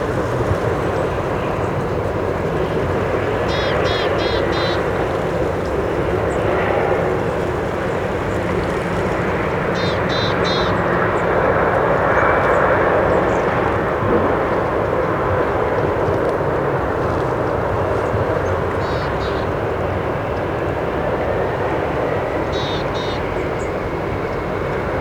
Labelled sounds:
Willow Tit (Poecile montanus)